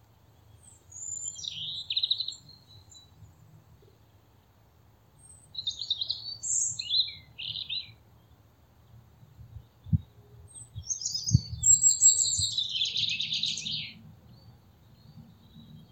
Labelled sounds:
European Robin (Erithacus rubecula)
- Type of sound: song